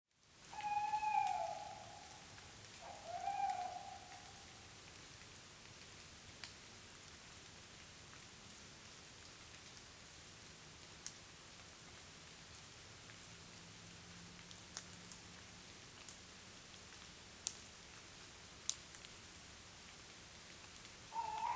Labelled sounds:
Tawny Owl (Strix aluco)
- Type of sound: call, song
- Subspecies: willkonskii
- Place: Ziarat, Golestan Province, Iran
- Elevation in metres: 1200
- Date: 2022-04-27 02:35
- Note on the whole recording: High-pass filtered. ls-5 + stereo clippy em272